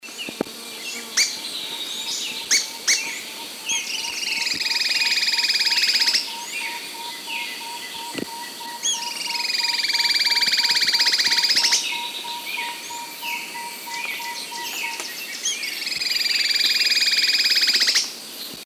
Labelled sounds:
White-throated Spadebill (Platyrinchus mystaceus)
- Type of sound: call, song
- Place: Ubatuba, SP. Folha Seca, Brazil
- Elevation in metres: 10
- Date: 1995-11-04 06:00